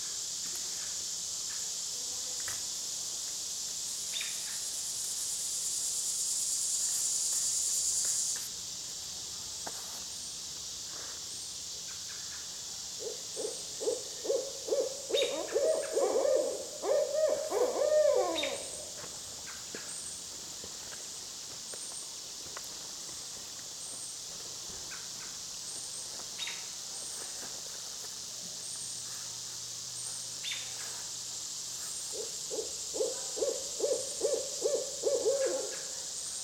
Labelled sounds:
Barred Owl (Strix varia)
- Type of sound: call